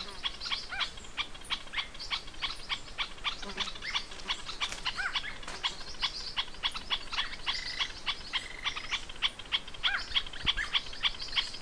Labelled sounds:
Bahia Spinetail (Synallaxis cinerea)
- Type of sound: call